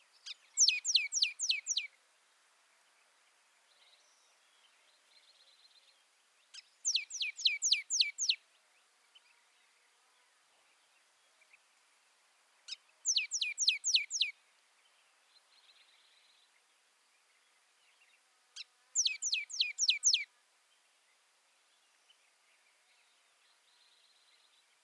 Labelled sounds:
Canyon Towhee (Melozone fusca)
- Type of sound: song